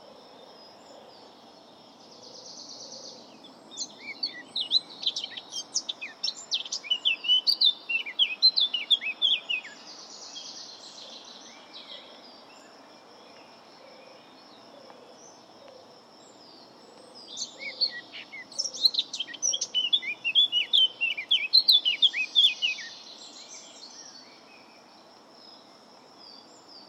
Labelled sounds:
Eurasian Blackcap (Sylvia atricapilla)
- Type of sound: song